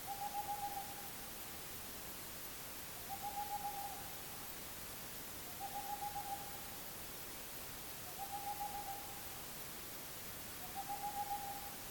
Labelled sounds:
Boreal Owl (Aegolius funereus)
- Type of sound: song